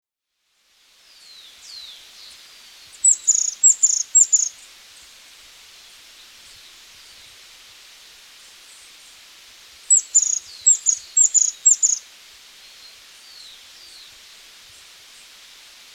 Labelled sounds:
Black-capped Tyrannulet (Phyllomyias nigrocapillus)
- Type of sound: song
- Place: Jardin, Antioquia, Colombia
- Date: 2011-02-06 08:30